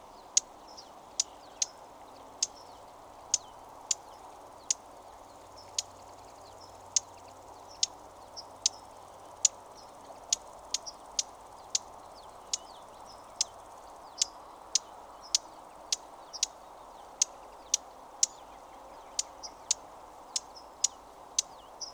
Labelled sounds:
Lesser Whitethroat (Curruca curruca)
- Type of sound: alarm call
- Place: Ekmans, Umeå, Västerbottens län, Sweden
- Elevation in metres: 10
- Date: 2018-07-01 11:00